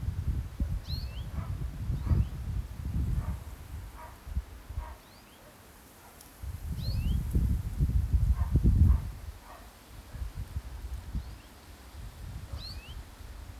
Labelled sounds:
European Greenfinch (Chloris chloris)
- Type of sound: call
- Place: Great Britain (near Austwick), North Yorkshire, England, United Kingdom
- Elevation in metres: 150
- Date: 2023-08-11 14:00
- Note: Series of calls from bird in large garden; some wind noise and barking dog in background